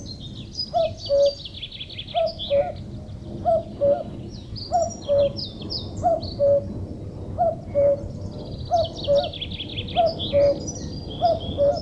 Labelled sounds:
Common Cuckoo (Cuculus canorus)
- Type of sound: song